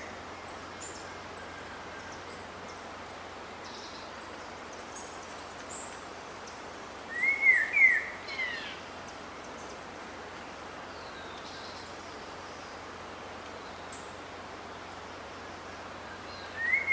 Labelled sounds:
Slate-colored Grosbeak (Saltator grossus)
- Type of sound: song